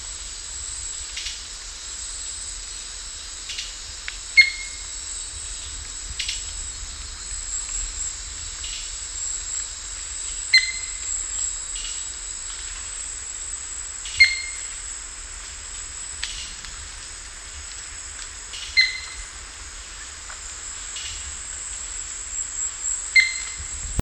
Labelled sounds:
Boat-billed Tody-Tyrant (Hemitriccus josephinae)
- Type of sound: call